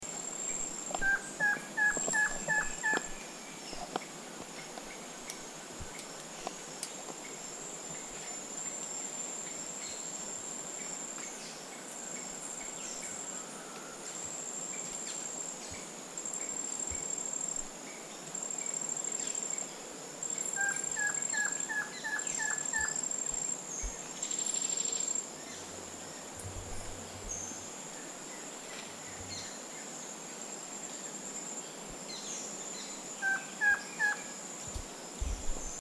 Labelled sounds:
White-shouldered Antshrike (Thamnophilus aethiops)
- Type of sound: song
- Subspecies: incertus
- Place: São Miguel do Guamá, Pará, Brazil
- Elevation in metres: 10
- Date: 2012-11-16 06:30